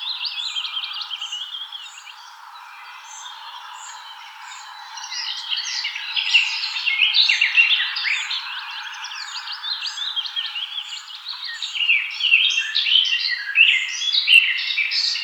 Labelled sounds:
Garden Warbler (Sylvia borin)
- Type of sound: song